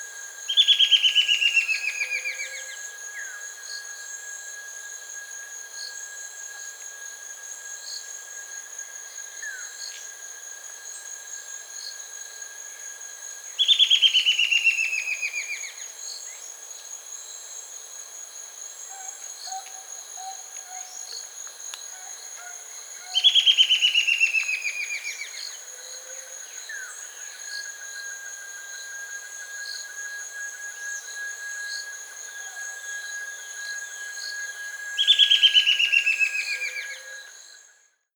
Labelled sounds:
Straight-billed Woodcreeper (Dendroplex picus)
- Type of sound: song
- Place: Mana Dulce, Cundinamarca, Colombia
- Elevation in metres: 380
- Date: 2020-03-20 17:00